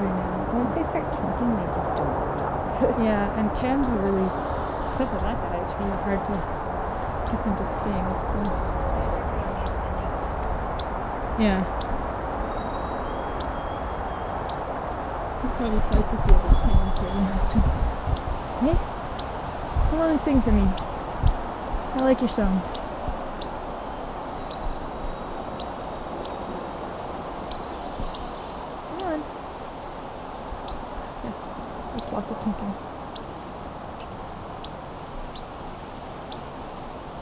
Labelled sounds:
White-throated Sparrow (Zonotrichia albicollis)
- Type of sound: song